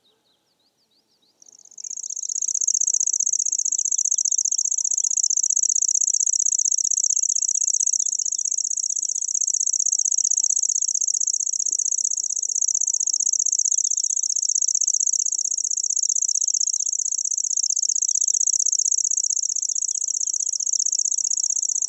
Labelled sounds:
Lanceolated Warbler (Locustella lanceolata)
- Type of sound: song
- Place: Mirnoye, Turukhansky District, Krasnoyarsk Krai, Russian Federation
- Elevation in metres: 20
- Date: 2017-06-09 05:00